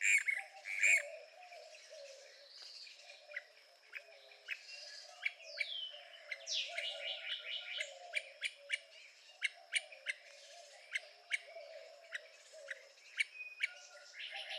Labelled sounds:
Brown-crested Flycatcher (Myiarchus tyrannulus)